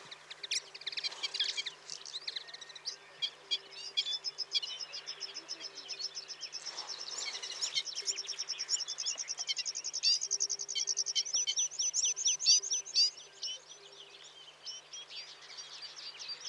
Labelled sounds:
Citril Finch (Carduelis citrinella)
- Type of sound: Common linnet, flight call
- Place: Le Reposoir, Haute-Savoie, Auvergne-Rhône-Alpes, France
- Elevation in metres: 1800
- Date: 2020-06-13 07:30